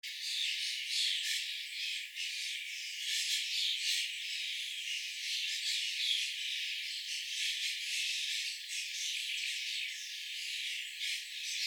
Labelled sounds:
Common Starling (Sturnus vulgaris)
- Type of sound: call
- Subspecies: vulgaris
- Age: juvenile
- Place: Cheboksary, gorod Cheboksary, Республика Чувашская - Чувашия, Russian Federation
- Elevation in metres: 190
- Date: 2014-06-04 13:30